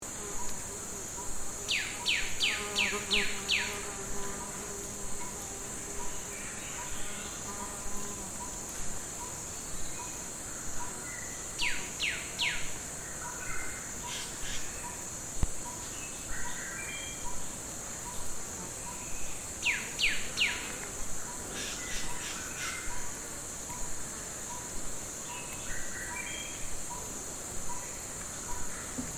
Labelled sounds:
Red-eyed Puffback (Dryoscopus senegalensis)
- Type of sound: call
- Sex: male
- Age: adult
- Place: Mbam et Djerem National Park, main forest transect, ecotone savanna-forest, Cameroon
- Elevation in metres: 800
- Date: 2019-03-06 09:00
- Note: Heard on forest interior, close to the ground. Recording distance was maybe 15 meters for me